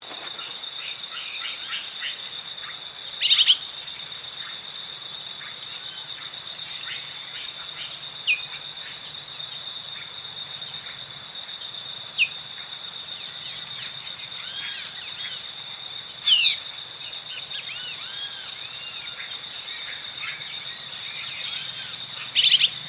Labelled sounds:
Violaceous Euphonia (Euphonia violacea)
- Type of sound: song
- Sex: male
- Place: Reserva Ecológica de Guapi Açu (REGUA), RJ, Brazil
- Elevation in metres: 30
- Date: 2017-08-22 07:00
- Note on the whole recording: Foraging with a mixed flock in woodland edge near wetland, about 15ft away